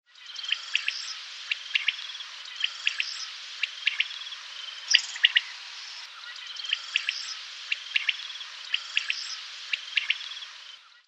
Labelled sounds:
Common Quail (Coturnix coturnix)
- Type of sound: song
- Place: Guelmim, Morocco
- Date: 2005-03-14